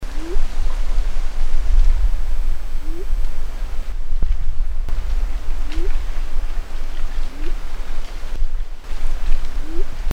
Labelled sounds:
Red-eared Fruit Dove (Ptilinopus fischeri)
- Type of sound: song
- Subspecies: centralis
- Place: Anaso Track, Lore Lindu National Park, Sulawesi, Indonesia
- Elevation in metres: 1900
- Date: 2011-08-10 09:00
- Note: Not seen. ID 95% sure